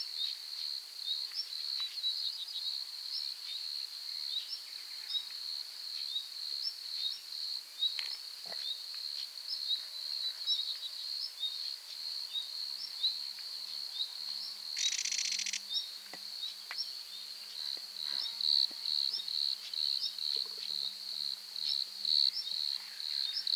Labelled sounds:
Spectacled Warbler (Curruca conspicillata)